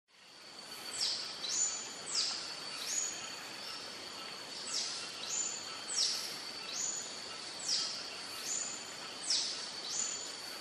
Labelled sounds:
Yellow-throated Bush Tanager (Chlorospingus flavigularis)
- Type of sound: song
- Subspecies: flavigularis
- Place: Bosque Protector Colonso, Tena, Napo, Ecuador
- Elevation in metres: 1100
- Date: 2011-12-08 17:00